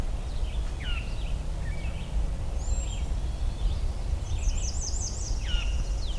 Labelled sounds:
Veery (Catharus fuscescens)
- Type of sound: call
- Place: Michigan, Port Huron SGA, United States
- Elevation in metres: 250
- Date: 2008-06-19